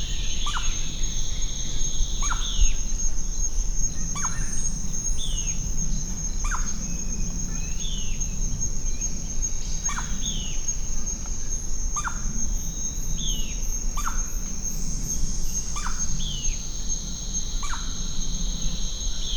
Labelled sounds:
Stresemann's Bristlefront (Merulaxis stresemanni)
- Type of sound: call